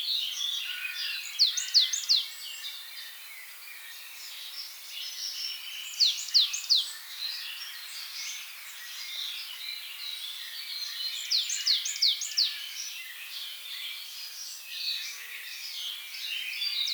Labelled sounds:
Marsh Tit (Poecile palustris)
- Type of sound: song